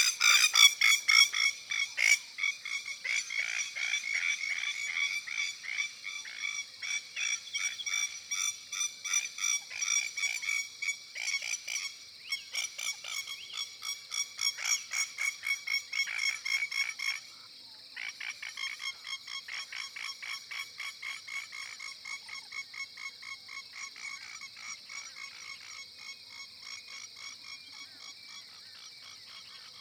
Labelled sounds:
Masked Lapwing (Vanellus miles)
- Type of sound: call